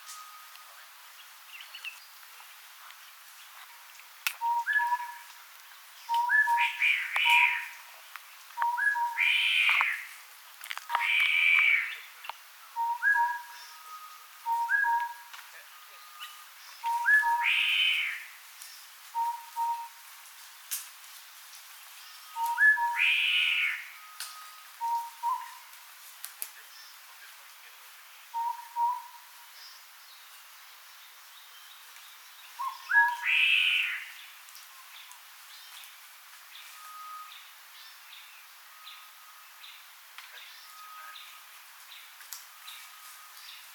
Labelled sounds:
Ethiopian Boubou (Laniarius aethiopicus)
- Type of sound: song
- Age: adult
- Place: East Shewa, Oromia, Ethiopia
- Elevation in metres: 1600
- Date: 2019-11-07 10:15
- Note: Natural calls from a single individual perched about 6 meters above ground in large tall tree in heavily wooded forest